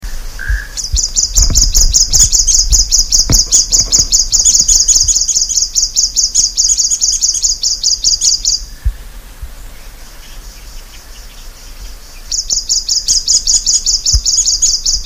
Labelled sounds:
Chapin's Apalis (Apalis chapini)
- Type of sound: song
- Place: Ndundulu, Udzungwa Mts, Iringa Region, Tanzania
- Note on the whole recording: Some mic noise, White-tailed Crested Flycatcher (weak and brief), another pair of Chapin's answering